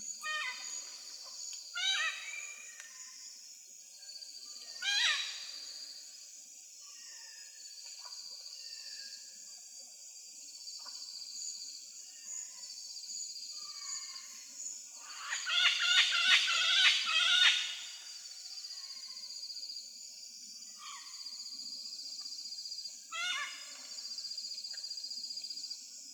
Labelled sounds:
Red-fan Parrot (Deroptyus accipitrinus)
- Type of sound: call, flight call
- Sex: male
- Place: Manaus, Amazonas, Brazil
- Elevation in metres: 100
- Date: 2013-06-09 10:00